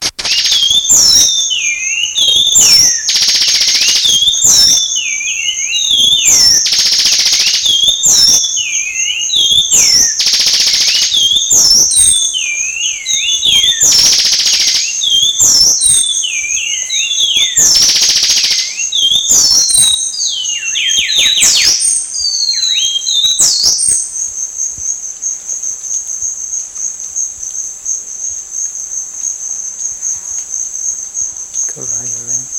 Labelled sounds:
Coraya Wren (Pheugopedius coraya)
- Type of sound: song
- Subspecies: ridgwayi
- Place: Rio Grande area, Bolivar, Venezuela
- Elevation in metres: 100
- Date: 1994-02-13
- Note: ID certainty 100%. (Archiv. tape 7 side A track 40 seq. B)